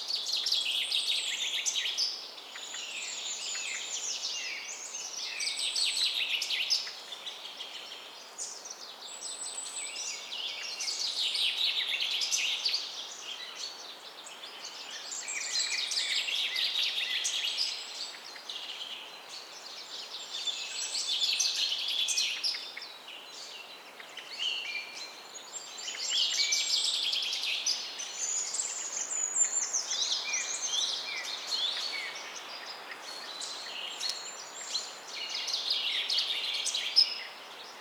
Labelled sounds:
Common Chaffinch (Fringilla coelebs)
- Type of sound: song